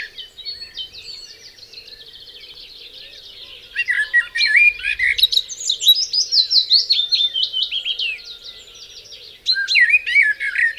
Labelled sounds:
Willow Warbler (Phylloscopus trochilus)
- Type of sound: song